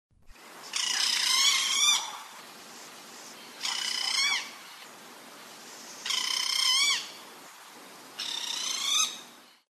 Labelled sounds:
Boat-billed Flycatcher (Megarynchus pitangua)
- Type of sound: song
- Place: Inter. del Bosque, Nicaragua
- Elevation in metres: 500